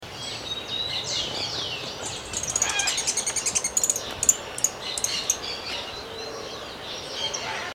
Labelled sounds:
White-wedged Piculet (Picumnus albosquamatus)
- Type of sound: alarm call, call
- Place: Brotas, São Paulo, Brazil
- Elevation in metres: 650
- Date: 2021-02-05 07:00